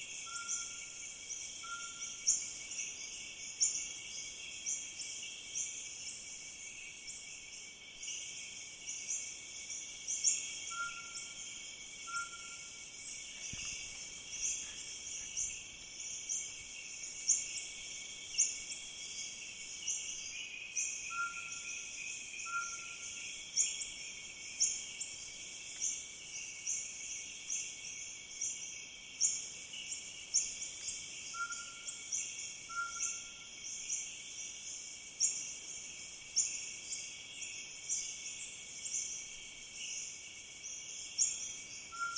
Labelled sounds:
Mountain Scops Owl (Otus spilocephalus)
- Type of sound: song